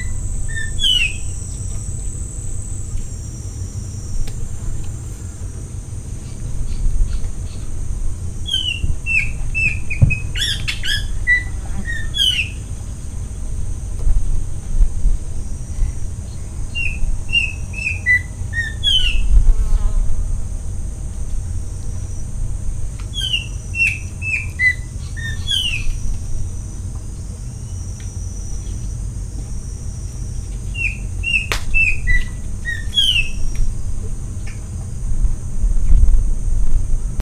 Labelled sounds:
Yellow Oriole (Icterus nigrogularis)